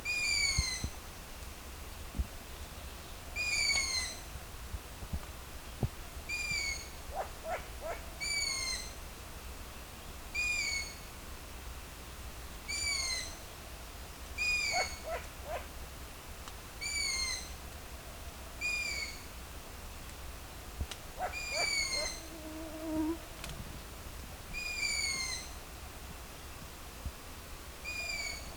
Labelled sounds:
Long-eared Owl (Asio otus)
- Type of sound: begging call, call
- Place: Muraviovka Park, Russian Federation
- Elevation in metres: 120
- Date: 2016-06-29 01:00